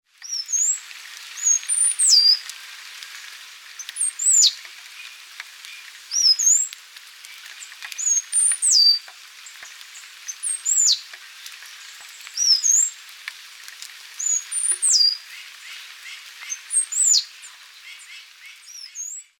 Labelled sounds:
Grey-browed Brushfinch (Arremon assimilis)
- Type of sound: song
- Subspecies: assimilis
- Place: Napo: upper Cordillera de los Huacamayos, Ecuador
- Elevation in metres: 2200